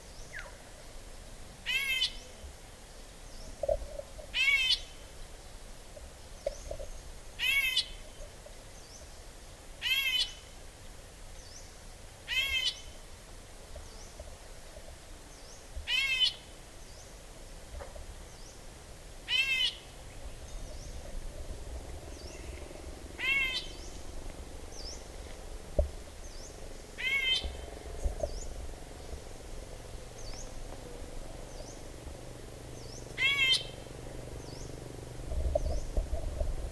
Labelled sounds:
Grey-eyed Bulbul (Iole propinqua)
- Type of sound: call